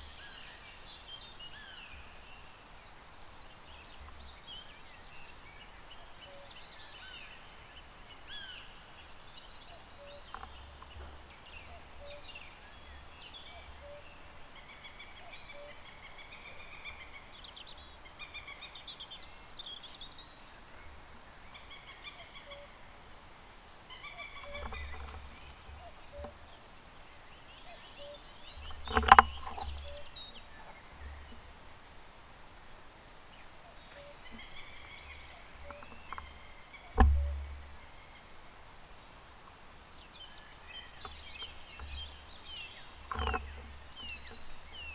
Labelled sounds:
Northern Goshawk (Accipiter gentilis)